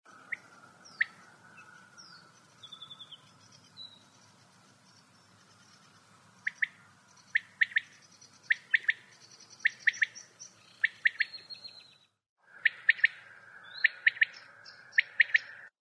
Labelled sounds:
Common Quail (Coturnix coturnix)
- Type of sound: song
- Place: Fyrisån N of Uppsala, Sweden
- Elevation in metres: 50
- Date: 2011-06-21 00:30